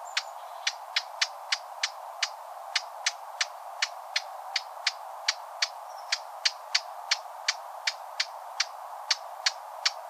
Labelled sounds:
Eurasian Blackcap (Sylvia atricapilla)